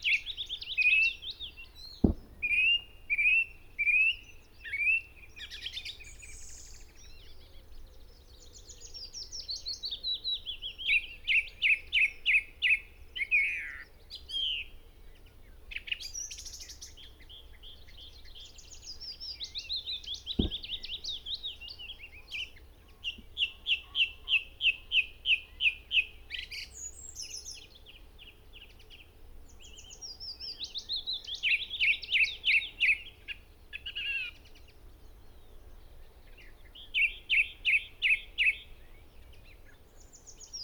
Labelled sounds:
Song Thrush (Turdus philomelos)
- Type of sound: song